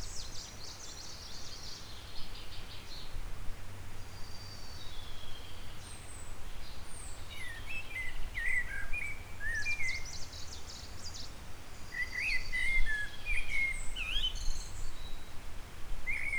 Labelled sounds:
Common Blackbird (Turdus merula)
- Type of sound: song